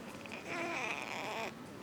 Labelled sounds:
Carrion Crow (Corvus corone)
- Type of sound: begging call
- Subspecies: corone
- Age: juvenile
- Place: Jardin des Plantes, Paris, Paris, Île-de-France, France
- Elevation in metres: 40
- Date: 2019-12-08 15:00
- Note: G244 (1cy youngster) whining softly to beg from Shun (adult female). Distance: ~1m Equipment: Tascam DR-100mkIII + Sennheiser ME66/K6 + Rycote Super Softie Edits: none